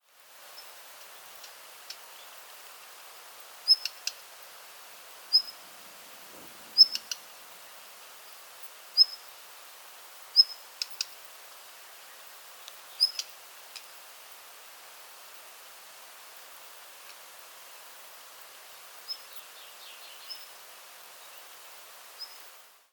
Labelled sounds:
Black Redstart (Phoenicurus ochruros)
- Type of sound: alarm call, call
- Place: Verrayes, Valle d'Aosta, Valle d'Aosta, Italy
- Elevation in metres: 1500
- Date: 2021-07-24 05:53